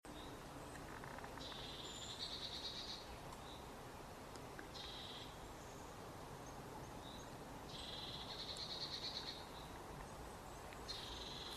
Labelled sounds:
Eurasian Blue Tit (Cyanistes caeruleus)
- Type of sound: alarm call
- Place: Rhein-Neckar-Kreis (near Heidelberg), Karlsruhe, Baden-Württemberg, Germany
- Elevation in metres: 440
- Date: 2018-05-11 15:50
- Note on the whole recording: A Cyanistes caeruleus contesting the place with a Certhia familiaris